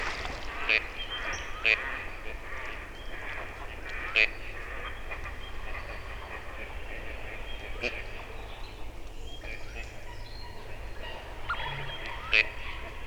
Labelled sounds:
Gadwall (Mareca strepera)
- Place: Myran, Almunge, Uppland, Sweden
- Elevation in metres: 40
- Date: 2022-05-03 21:43
- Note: Small lake